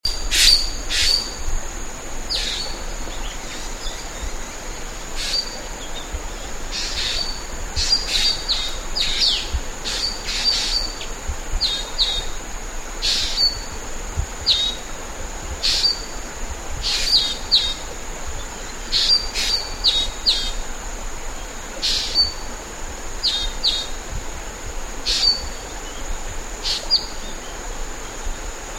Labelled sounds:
Hair-crested Drongo (Dicrurus hottentottus)
- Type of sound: call
- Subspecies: brevirostris
- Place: Guangdong province, Nan Kun Shan, China
- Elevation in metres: 550
- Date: 2011-07-03